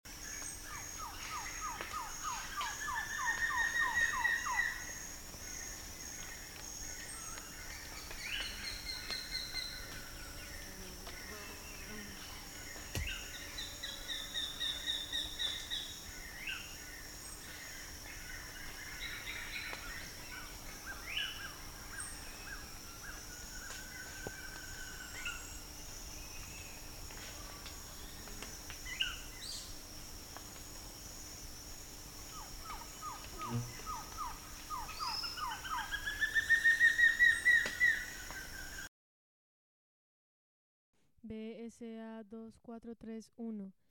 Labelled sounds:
Greyish Mourner (Rhytipterna simplex)
- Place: PNN Chiribiquete, cuñaré, Colombia
- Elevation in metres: 350
- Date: 2000-01-11